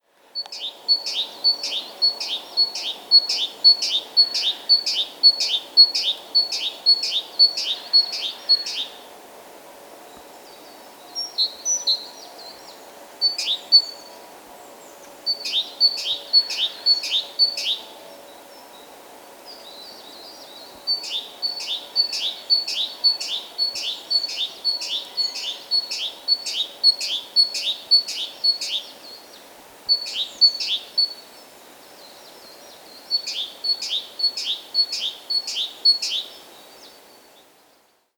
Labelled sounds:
Great Tit (Parus major)
- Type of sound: song
- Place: Tychy, Tychy, śląskie, Poland
- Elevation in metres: 280
- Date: 2019-02-07 10:00